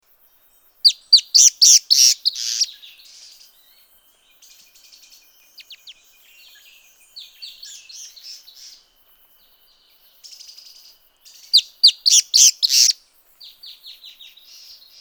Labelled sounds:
Streak-headed Antbird (Drymophila striaticeps)
- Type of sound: call, duet, song
- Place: Chical road, Carchi, Ecuador
- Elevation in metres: 2150
- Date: 2011-08-01 07:40
- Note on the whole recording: Admin note:originally uploaded as Drymophila caudata caudata natural vocalization; song duet from a pair of birds, and some calls mostly from the female of the pair. The focus of this recording is mostly on the male bird